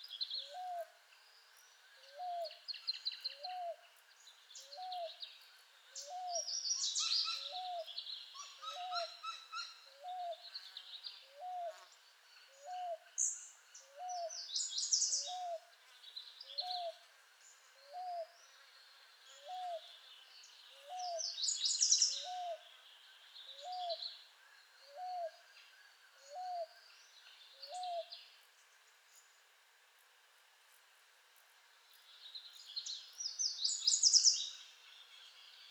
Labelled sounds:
Common Ground Dove (Columbina passerina)
- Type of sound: song